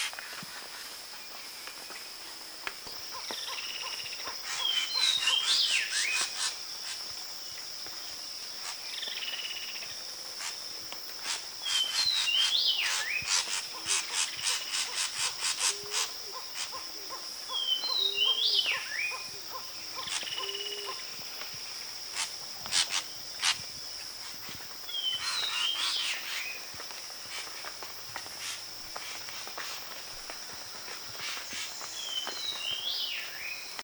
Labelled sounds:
Red-throated Ant Tanager (Habia fuscicauda)
- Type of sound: call